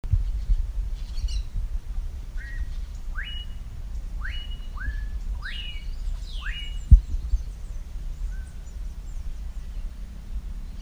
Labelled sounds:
Melodious Blackbird (Dives dives)
- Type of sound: song
- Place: University of Georgia, Costa Rica
- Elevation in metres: 1100
- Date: 2017-11-03 07:30